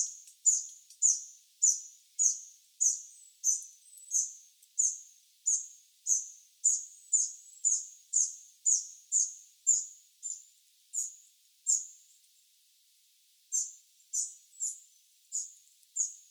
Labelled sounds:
Eurasian Wren (Troglodytes troglodytes)
- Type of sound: begging call